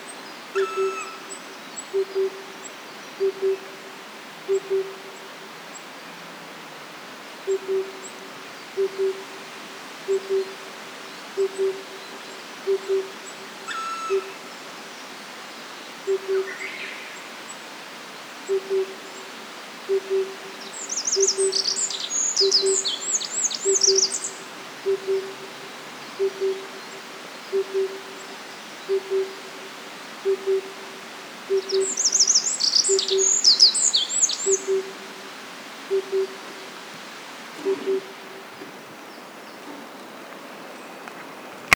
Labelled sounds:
Oriental Cuckoo (Cuculus optatus)
- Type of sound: call